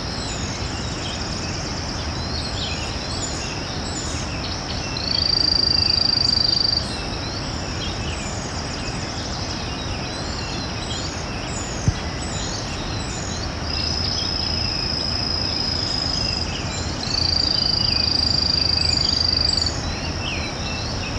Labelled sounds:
Violet-bellied Hummingbird (Chlorestes julie)